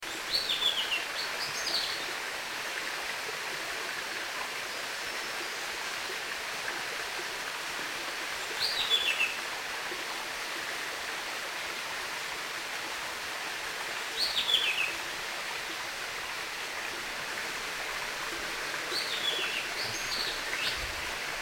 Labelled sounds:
Bridled Honeyeater (Bolemoreus frenatus)
- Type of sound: running water
- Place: Mt. Lewis, Julatten, Queensland, Australia
- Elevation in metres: 1000
- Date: 2021-04-08 09:00
- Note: A bird calling from trees above a creek